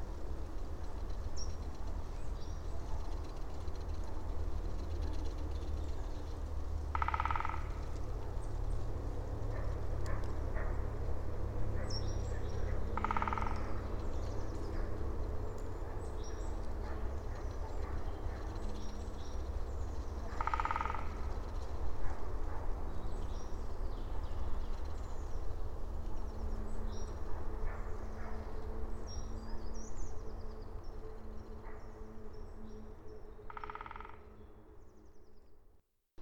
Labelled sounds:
Great Spotted Woodpecker (Dendrocopos major)
- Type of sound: drumming